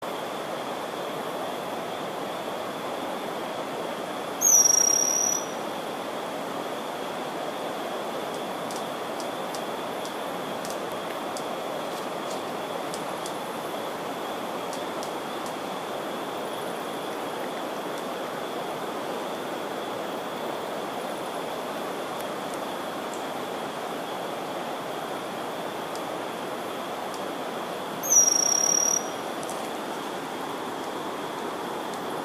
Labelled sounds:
Bronze-olive Pygmy Tyrant (Pseudotriccus pelzelni)
- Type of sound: Wing clicks, song
- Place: Parque Regional Ucumari--sector Otun-Cedral, Colombia
- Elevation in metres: 2000
- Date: 2017-08-07 11:49